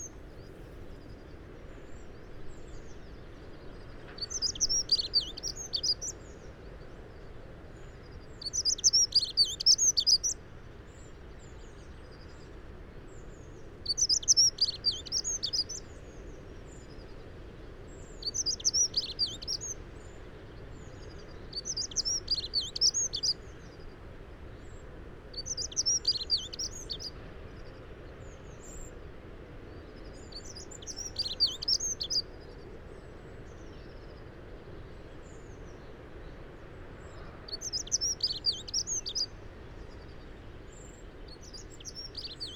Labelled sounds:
Dunnock (Prunella modularis)
- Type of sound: song